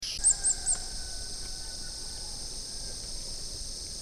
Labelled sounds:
Orange-bellied Flowerpecker (Dicaeum trigonostigma)
- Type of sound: call
- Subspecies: cinereigulare
- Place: Rajah Sikatuna NP, Bohol, Philippines
- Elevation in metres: 380
- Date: 2001-02-07 06:35